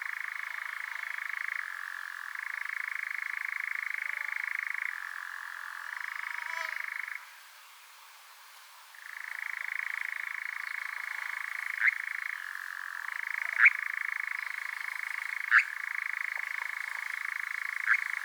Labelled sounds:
European Nightjar (Caprimulgus europaeus)
- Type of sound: song